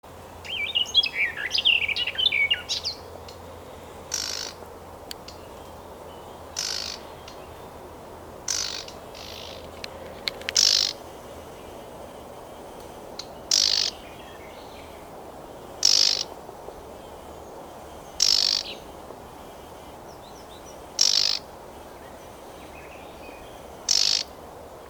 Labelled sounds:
Blyth's Reed Warbler (Acrocephalus dumetorum)
- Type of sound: alarm call
- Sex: female, male
- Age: adult
- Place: Cheboksary, Gorod Cheboksary, Chuvashia Republic, Russian Federation
- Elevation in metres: 190
- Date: 2023-07-02 10:00